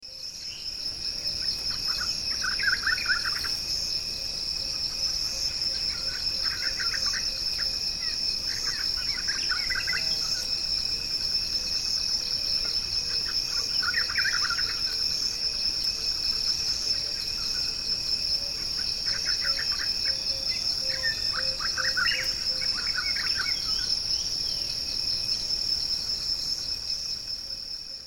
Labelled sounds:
Little Greenbul (Eurillas virens)
- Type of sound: song
- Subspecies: virens
- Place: Forêt d'Ebogo, Nyong-et-So, Cameroon
- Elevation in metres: 650
- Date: 2012-12-16 06:30